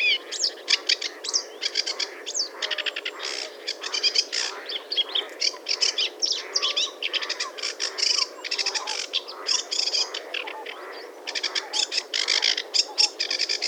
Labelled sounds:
Sedge Warbler (Acrocephalus schoenobaenus)